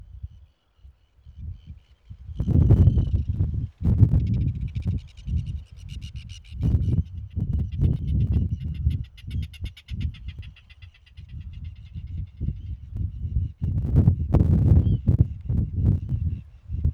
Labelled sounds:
Red-billed Tropicbird (Phaethon aethereus)
- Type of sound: call
- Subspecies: mesonauta
- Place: Saba, Netherlands
- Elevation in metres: 160
- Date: 2013-02-14 14:15